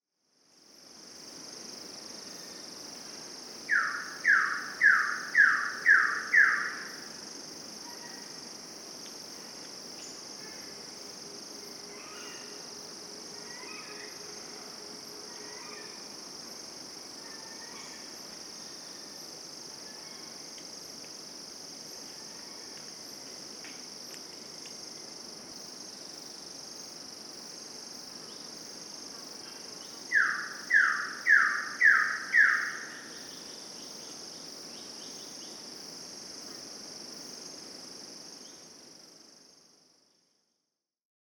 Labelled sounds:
Wilson's Bird-of-paradise (Diphyllodes respublica)
- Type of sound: song
- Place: Kota Waisai, Kabupaten Raja Ampat, Papua Barat, Indonesia
- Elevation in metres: 30
- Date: 2019-08-27 08:00